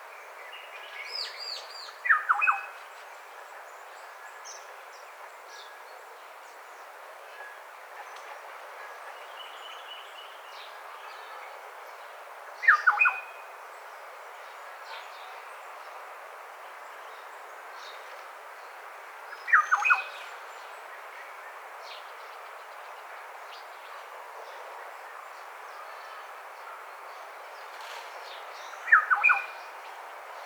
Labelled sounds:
Black-headed Oriole (Oriolus larvatus)
- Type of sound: song
- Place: Naivasha Town (near Naivasha), Naivasha, Nakuru County, Kenya
- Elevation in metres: 1900
- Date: 2022-04-12 06:00